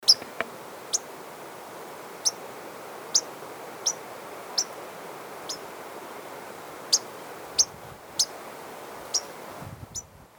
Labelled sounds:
White-crowned Sparrow (Zonotrichia leucophrys)
- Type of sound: call
- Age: juvenile
- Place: Trout Brook Valley Conservation Area, Easton, Fairfield County, Connecticut, United States
- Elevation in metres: 100
- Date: 2020-01-01 09:30
- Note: Feeding on berries in a hedgerow adjacent agricultural fields. Immature plumage. No processing or filtering was used in the recording